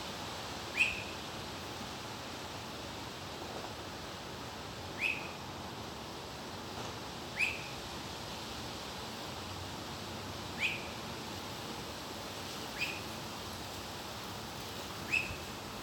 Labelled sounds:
Blue-faced Honeyeater (Entomyzon cyanotis)
- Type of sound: begging call